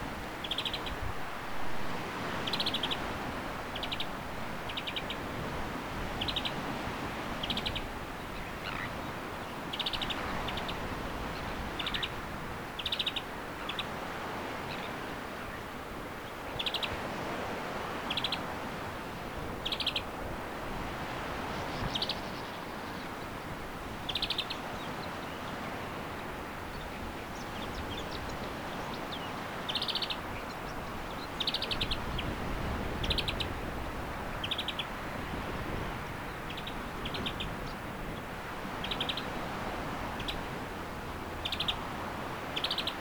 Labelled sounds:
European Greenfinch (Chloris chloris)
- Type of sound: call
- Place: Gedser Odde, Gedser Point, most southern point of Scandinavia, Denmark
- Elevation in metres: 8
- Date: 2013-05-05 14:05
- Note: Atypical call that might resemble an Atlantic canary and or an European serin